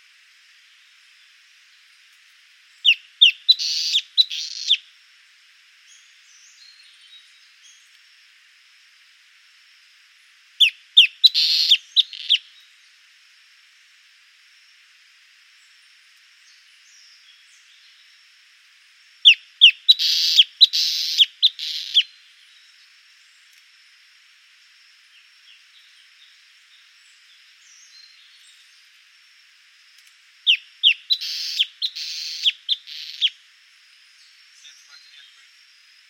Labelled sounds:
Santa Marta Antbird (Drymophila hellmayri)
- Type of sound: song